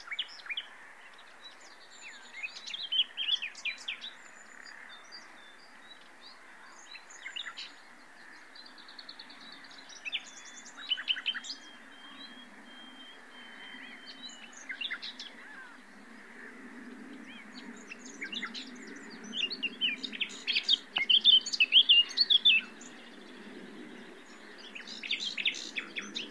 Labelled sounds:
Common Nightingale (Luscinia megarhynchos)
- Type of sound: song